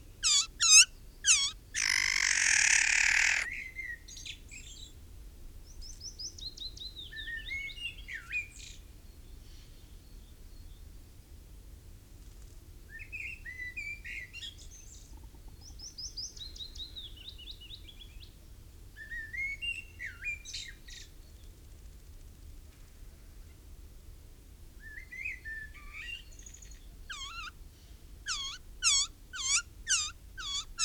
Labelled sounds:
Spotted Nutcracker (Nucifraga caryocatactes)
- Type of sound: song